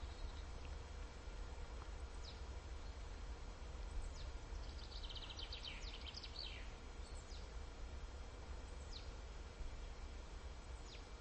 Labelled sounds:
Marsh Tit (Poecile palustris)
- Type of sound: call
- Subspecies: palustris
- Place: Kraków, Kraków, Małopolskie, Poland
- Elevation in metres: 220
- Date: 2022-03-12 9:25